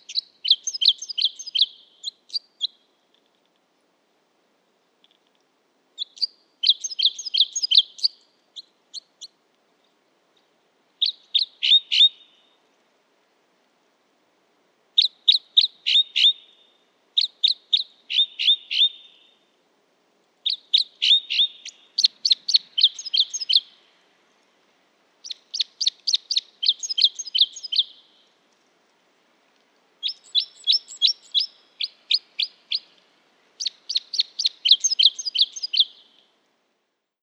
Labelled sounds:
Red Crossbill (Loxia curvirostra)
- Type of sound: song